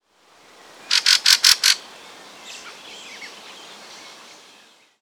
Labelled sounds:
Fieldfare (Turdus pilaris)
- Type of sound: alarm call, call
- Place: Vartiokylänlahti, Helsinki, Uusimaa, Finland
- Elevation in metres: 0
- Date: 2022-06-05 08:20